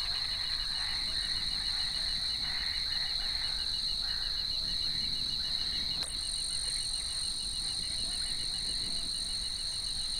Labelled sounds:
South American Snipe (Gallinago paraguaiae)